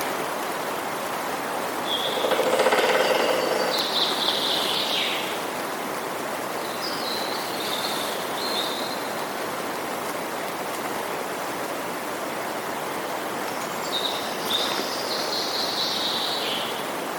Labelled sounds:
White-backed Woodpecker (Dendrocopos leucotos)
- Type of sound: call, drumming
- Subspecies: leucotos
- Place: Bieszczady Mountains, Poland
- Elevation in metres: 500
- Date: 2010-05-25
- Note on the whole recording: two birds drumming, one single call given